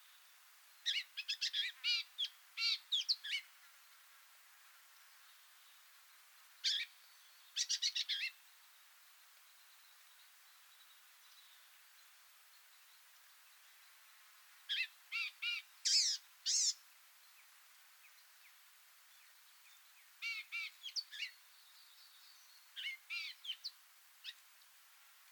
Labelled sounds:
Blue-grey Gnatcatcher (Polioptila caerulea)
- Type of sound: song